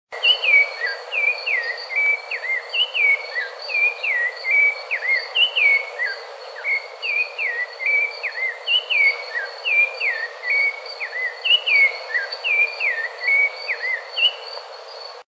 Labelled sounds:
Rufous-bellied Thrush (Turdus rufiventris)
- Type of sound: song
- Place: Fazenda Angelim, Ubatuba SP, Brazil
- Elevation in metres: 60
- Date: 1999-10-11 00:00